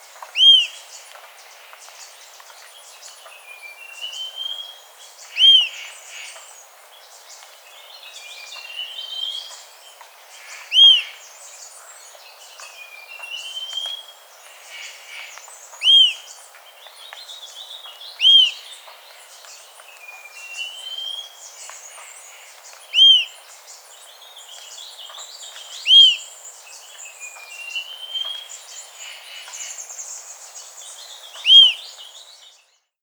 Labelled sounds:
Smoke-colored Pewee (Contopus fumigatus)
- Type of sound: call
- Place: Cabanas San Isidro, Cosanga Valley, Ecuador
- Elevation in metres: 2000
- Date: 2017-09-15 07:00